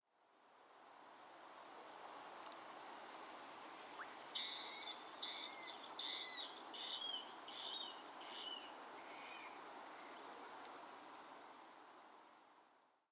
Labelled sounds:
Water Rail (Rallus aquaticus)
- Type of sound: song
- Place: Gmina Goczałkowice-Zdrój (near Zabłocie), Powiat cieszyński, Śląskie, Poland
- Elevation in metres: 260
- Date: 2020-12-07 17:00